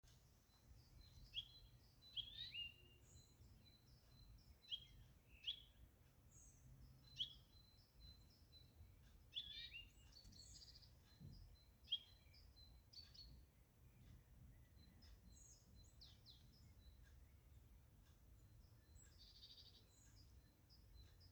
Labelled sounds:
Great Tit (Parus major)
- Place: Garden, Poland
- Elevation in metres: 128
- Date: 2023-03-22 17:00
- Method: in the hand
- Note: It was in the garden near forest. There are lots of bushes near, a pond, and a feeder